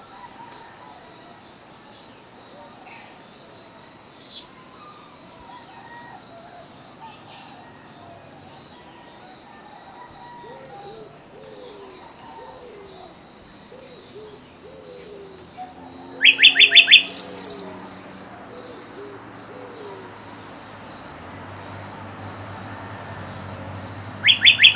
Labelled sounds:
Puerto Rican Bullfinch (Melopyrrha portoricensis)